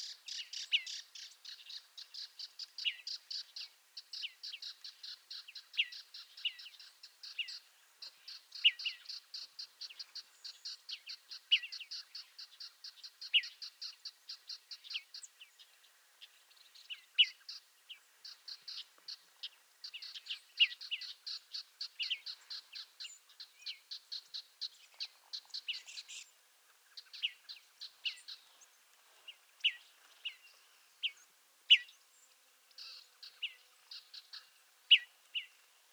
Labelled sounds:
Western Bluebird (Sialia mexicana)
- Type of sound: call